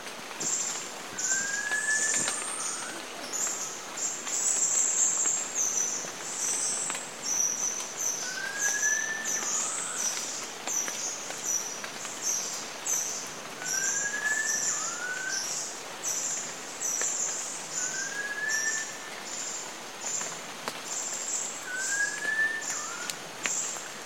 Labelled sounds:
Large Wren-Babbler (Turdinus macrodactylus)
- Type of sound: song
- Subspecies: macrodactyla
- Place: Kuala Terenggan area. Taman Negara, Pahang, Malaysia
- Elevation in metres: 110
- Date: 2019-10-22 09:30